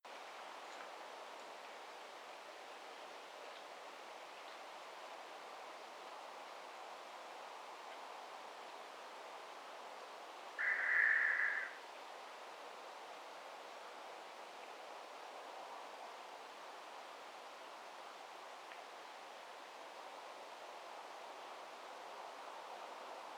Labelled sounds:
Western Barn Owl (Tyto alba)
- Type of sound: call
- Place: De Koog, Texel, Noord-Holland, Netherlands
- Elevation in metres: 0
- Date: 2016-11-13 01:09